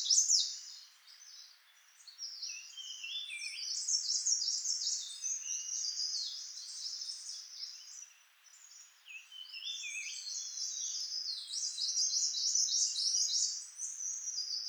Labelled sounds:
Blyth's Leaf Warbler (Phylloscopus reguloides)
- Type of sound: song